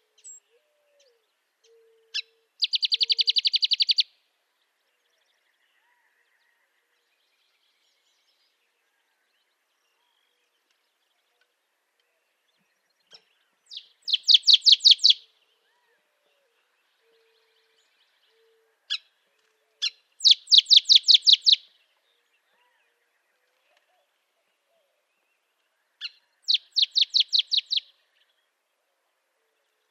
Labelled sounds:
Canyon Towhee (Melozone fusca)